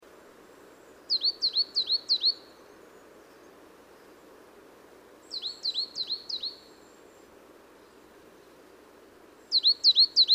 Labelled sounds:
Coal Tit (Periparus ater)
- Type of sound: song
- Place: Coll de Josa, Gòsol, PN Cadí-Moixeró, Catalonia, Spain
- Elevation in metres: 1600
- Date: 2020-08-07 10:00